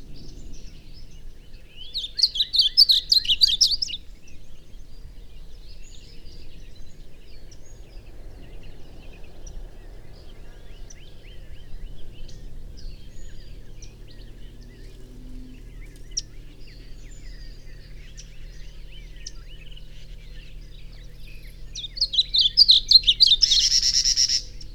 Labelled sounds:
Varied Bunting (Passerina versicolor)
- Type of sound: song